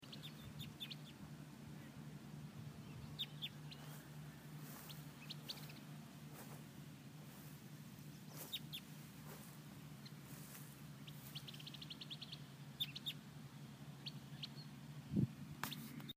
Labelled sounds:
Red Crossbill (Loxia curvirostra)
- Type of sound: call
- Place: Lake Sakakawea State Park, (near Pick City), Mercer, North Dakota, United States
- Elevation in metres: 550
- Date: 2013-06-06 17:30
- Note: Lone male was calling in the top of a seeding elm tree. The bird was flying between a few perches and voraciously eating the elm seeds, and calling constantly while perched. No other crossbills were seen in the area